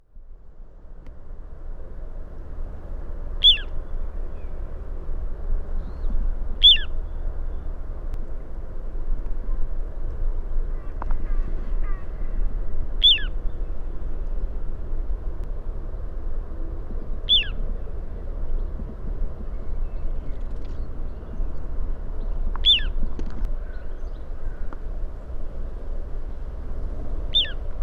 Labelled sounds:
Little Ringed Plover (Charadrius dubius)
- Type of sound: call
- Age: adult
- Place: Hamra grustag, Botkyrka, Stockholms län, Sweden
- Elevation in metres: 40
- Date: 2020-05-28 11:30